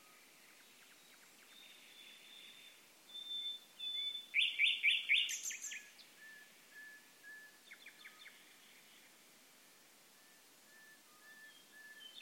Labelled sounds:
Common Nightingale (Luscinia megarhynchos)
- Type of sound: song